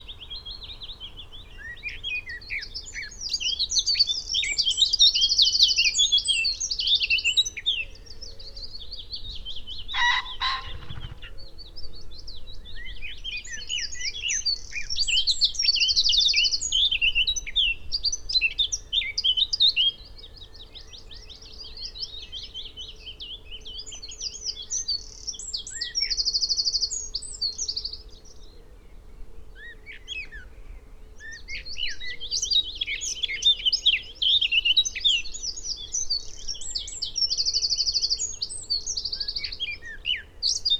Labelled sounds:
Eurasian Blackcap (Sylvia atricapilla)
- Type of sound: song
- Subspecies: atricapilla
- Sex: male
- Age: adult
- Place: Ryedale District (near West Lutton), North Yorkshire, England, United Kingdom
- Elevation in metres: 100
- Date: 2022-05-14 07:50
- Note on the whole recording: Blackcap song ... xlr SASS on tripod to Zoom H5 ... not edited ... background noise